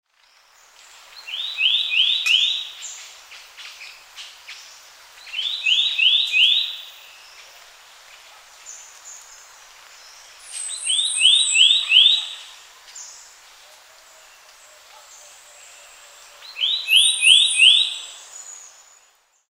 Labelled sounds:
Pale-blue Monarch (Hypothymis puella)
- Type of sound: song
- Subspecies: puella
- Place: Tangkoko Nature Reserve, Sulawesi, Indonesia
- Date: 2006-10-12